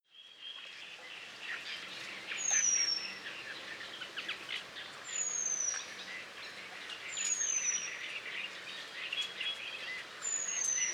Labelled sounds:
Eurasian Penduline Tit (Remiz pendulinus)
- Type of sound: call, song
- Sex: male
- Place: Poroszló, Füzesabony District, Heves County, Hungary
- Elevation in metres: 80
- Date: 2021-07-12 15:39